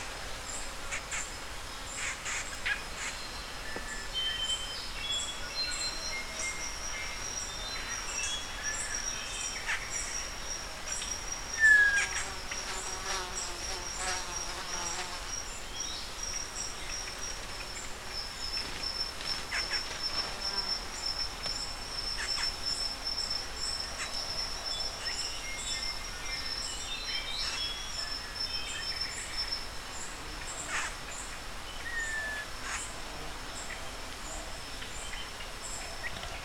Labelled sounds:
Blue-crowned Chlorophonia (Chlorophonia occipitalis)